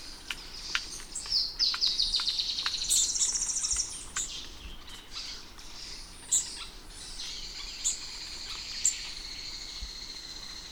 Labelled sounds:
Dusky-tailed Antbird (Drymophila malura)
- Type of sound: song